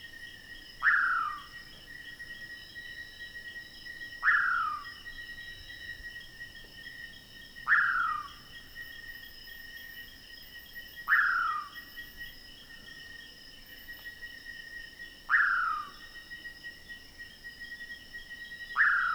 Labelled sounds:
Ocellated Poorwill (Nyctiphrynus ocellatus)
- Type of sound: song